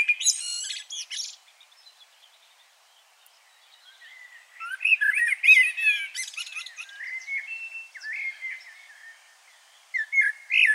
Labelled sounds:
Common Blackbird (Turdus merula)
- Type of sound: song